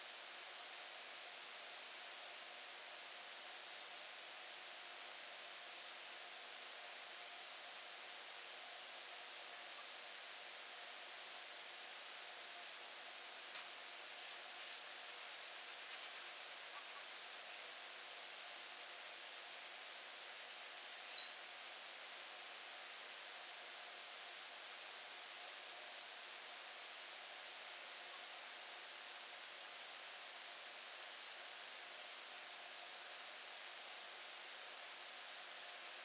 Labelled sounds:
Eurasian Coot (Fulica atra)
- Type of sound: nocturnal flight call
- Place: Wijk bij Duurstede, Utrecht, Netherlands
- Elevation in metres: 4
- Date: 2020-03-18 1:21
- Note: Nocturnal migration. At approx. 16 sec, wingbeats are audible. Recorded from backyard. Olympus LS12 with 2 Primo EM172 mics. An unintended recorder setting produced a lot of noise, therefore the recording was high pass filtered (1.5 kHz) using Audicity. ID: see e.g. XC470191